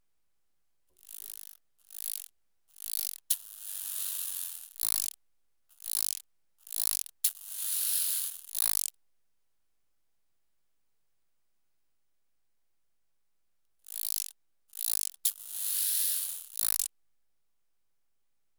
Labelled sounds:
Arcyptera fusca
- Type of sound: calling song
- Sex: male
- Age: adult
- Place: Vaucluse, Montagne de Lure, pastures near summit, France
- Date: 1995-08-21 22:20
- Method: studio recording
- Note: mic att., 1400m, leg. EvN, 25°C, setting:1,5, social: m